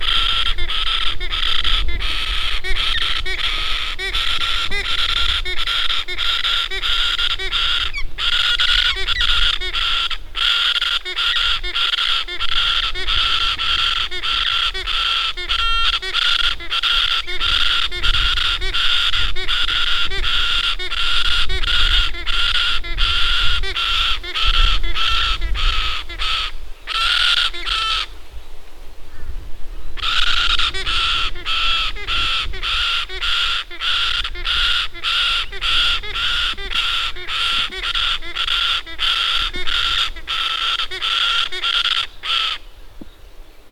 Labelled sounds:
Galah (Eolophus roseicapilla)
- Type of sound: begging call
- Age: juvenile
- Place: Maleny, Sunshine Coast Regional, Queensland, Australia
- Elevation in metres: 420
- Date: 2016-12-30 06:00
- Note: Begging juvenile accompanied by two adults